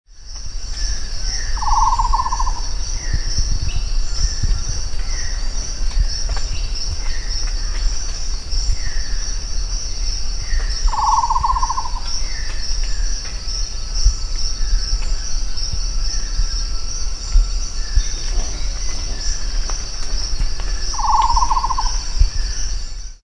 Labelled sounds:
Thrush-like Antpitta (Myrmothera campanisona)
- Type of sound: call
- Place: Tipishca Lodge, Madre de Dios, Peru
- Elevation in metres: 200
- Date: 2010-11-02 06:10